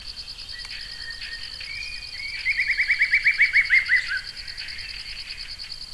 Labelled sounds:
Ivory-billed Woodcreeper (Xiphorhynchus flavigaster)
- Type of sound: call
- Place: Canyon del Sumidero, Chiapas, Mexico
- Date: 2003-04-15 09:45
- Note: ID certainty 90%. (Archiv. tape 167 side B track 8 seq. A)